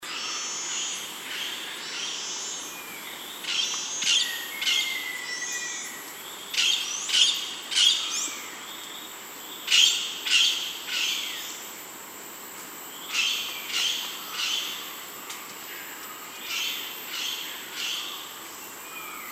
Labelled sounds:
Dusky Parrot (Pionus fuscus)
- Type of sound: flight call
- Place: Floresta Nacional do Tapajós, km67, Brazil
- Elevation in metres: 150
- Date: 2000-11-25 08:12